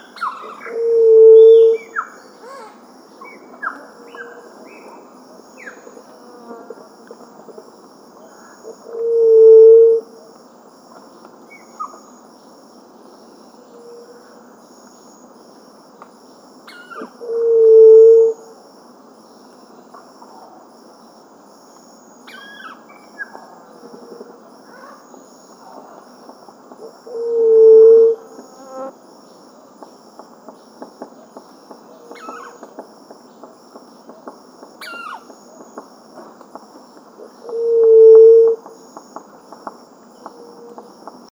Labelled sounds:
White-tipped Dove (Leptotila verreauxi)
- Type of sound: canto